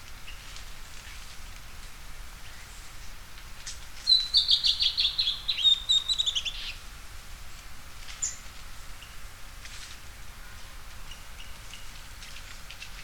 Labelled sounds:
Bertoni's Antbird (Drymophila rubricollis)
- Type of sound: song